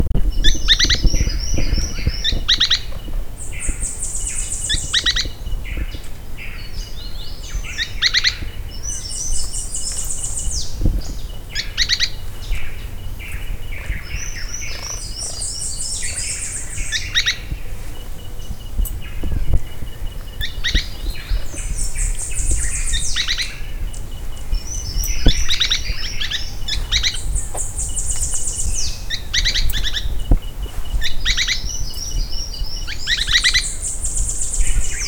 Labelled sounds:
Spix's Spinetail (Synallaxis spixi)
- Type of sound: song
- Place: Reserva Biológica Municipal Poço D'Anta, Juiz de Fora, MG., Brazil
- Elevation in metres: 850
- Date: 2014-07-20 07:18